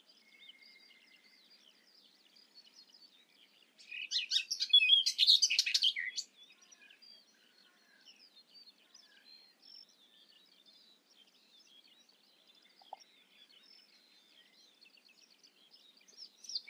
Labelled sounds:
Common Whitethroat (Curruca communis)
- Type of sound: song